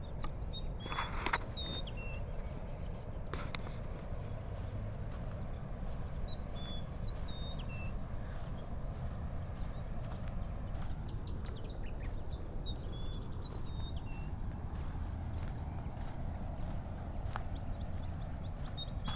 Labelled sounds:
Western Bristlebird (Dasyornis longirostris)
- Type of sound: song
- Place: Cheynes, City of Albany, Western Australia, Australia
- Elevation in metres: 30
- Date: 2016-12-22 05:00